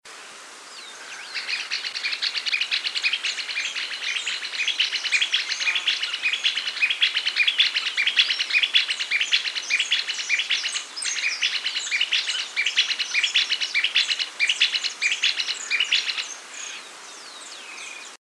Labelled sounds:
Greater Wagtail-Tyrant (Stigmatura budytoides)